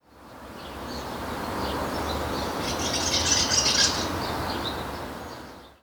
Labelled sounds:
Common House Martin (Delichon urbicum)
- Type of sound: flight call
- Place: Santa Maria, Mato Santo Espírito(near Tavira), Tavira, Faro, Portugal
- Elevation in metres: 30
- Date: 2020-04-09 07:51